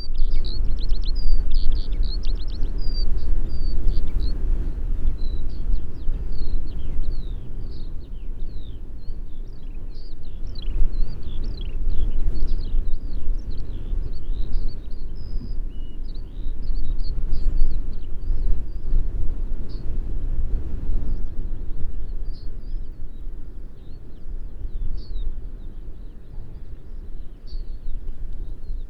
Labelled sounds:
Eurasian Skylark (Alauda arvensis)
- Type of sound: song